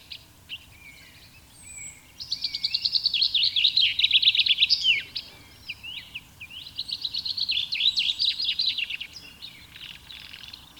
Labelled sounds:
Common Chaffinch (Fringilla coelebs)
- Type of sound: song